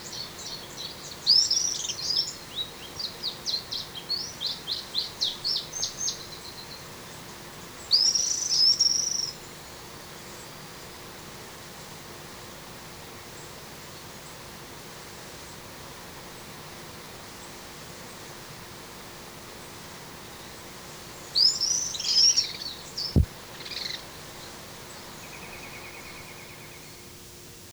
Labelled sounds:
White-banded Tyrannulet (Mecocerculus stictopterus)
- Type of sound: call